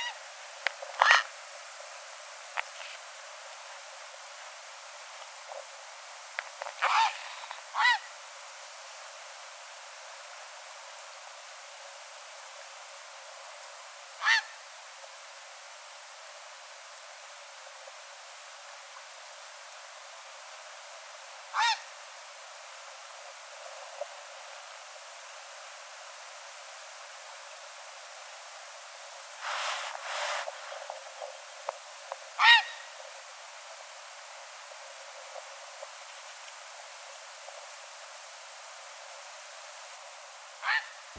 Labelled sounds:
Grey Heron (Ardea cinerea)